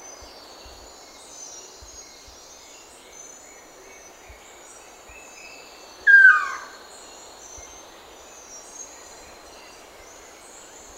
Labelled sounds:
Red-breasted Coua (Coua serriana)
- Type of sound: song